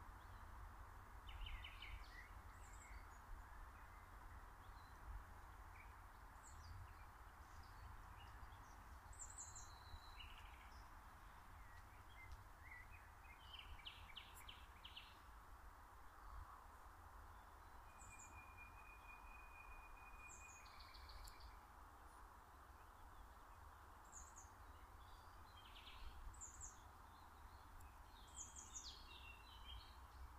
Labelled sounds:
Marsh Tit (Poecile palustris)
- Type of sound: call